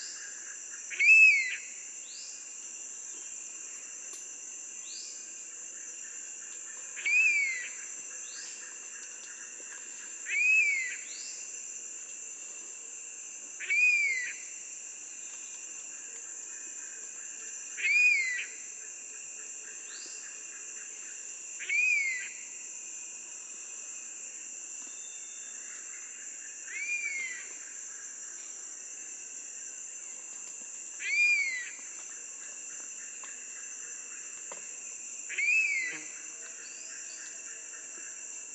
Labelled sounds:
European Honey Buzzard (Pernis apivorus)
- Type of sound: call